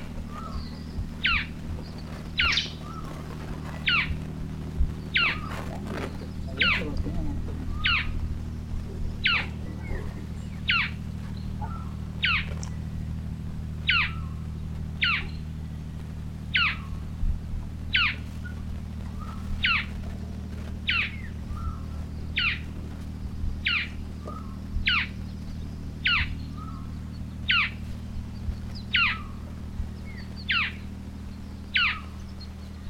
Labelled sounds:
Cherrie's Antwren (Myrmotherula cherriei)
- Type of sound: call